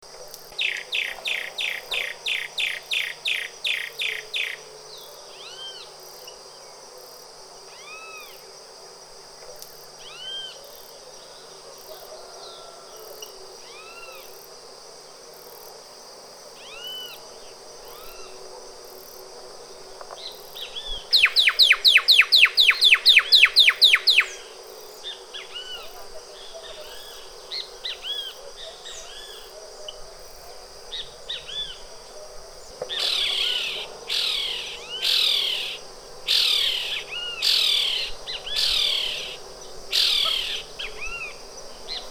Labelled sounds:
Black-capped Donacobius (Donacobius atricapilla)
- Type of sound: alarm call, call, song
- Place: Anhembi, São Paulo, Brazil
- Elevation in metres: 460
- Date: 2016-12-16 07:00
- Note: FCF1850 - Fonoteca Casa da Floresta